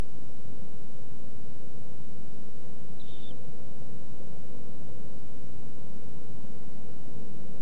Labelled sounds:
Dunlin (Calidris alpina)
- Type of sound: nocturnal flight call
- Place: Tacumshane, Wexford, County Wexford, Ireland
- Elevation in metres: 0
- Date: 2021-12-17 02:30